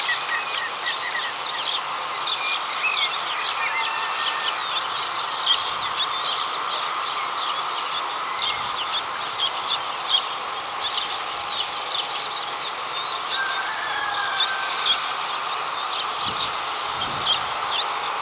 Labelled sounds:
House Sparrow (Passer domesticus)
- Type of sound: call
- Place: Cabanas de Tavira (near Cabanas), Tavira, Faro, Portugal
- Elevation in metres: 0
- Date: 2019-05-04 11:15